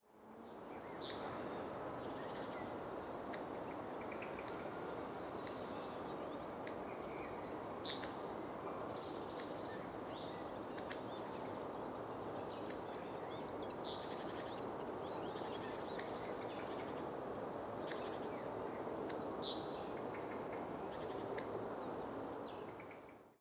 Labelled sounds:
Hawfinch (Coccothraustes coccothraustes)
- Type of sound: call
- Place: ROD Browarnik (near Tychy), Tychy, śląskie, Poland
- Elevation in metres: 260
- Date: 2021-02-25 10:09